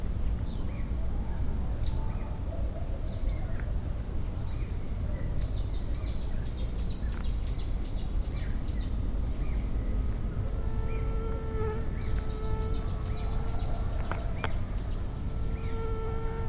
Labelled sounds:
Streak-capped Antwren (Terenura maculata)
- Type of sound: song
- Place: Parque Nacional da Tijuca, Rio de Janeiro, Rio de Janeiro, Brazil
- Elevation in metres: 140
- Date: 2014-04-01 07:00
- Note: old secondary forest